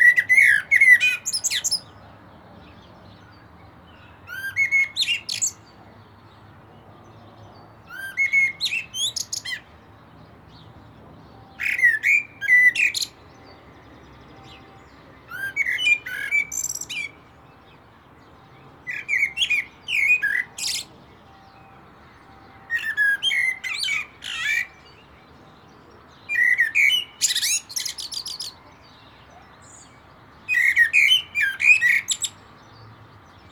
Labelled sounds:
Common Blackbird (Turdus merula)
- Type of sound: song